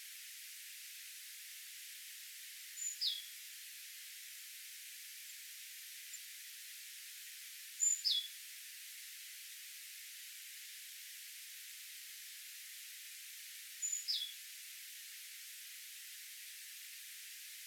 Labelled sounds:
Great Tit (Parus major)
- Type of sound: call